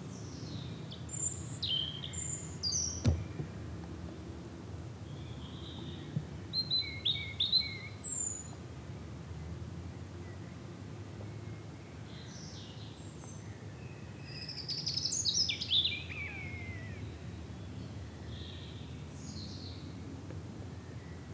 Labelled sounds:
European Robin (Erithacus rubecula)
- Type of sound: song